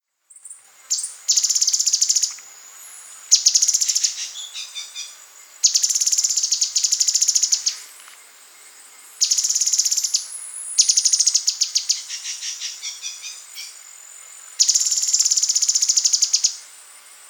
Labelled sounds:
Grey-headed Canary-flycatcher (Culicicapa ceylonensis)
- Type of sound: alarm call
- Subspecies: calochrysea
- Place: Yai Tai Moo 5 Community Forest - 1, Muang Yai, Wiang Kaen District, Chiang Rai, Thailand
- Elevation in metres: 400
- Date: 2023-12-17 17:39